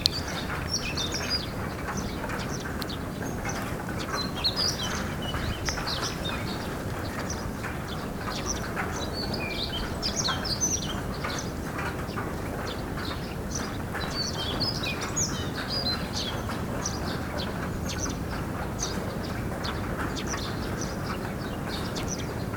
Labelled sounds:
Daurian Redstart (Phoenicurus auroreus)
- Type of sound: song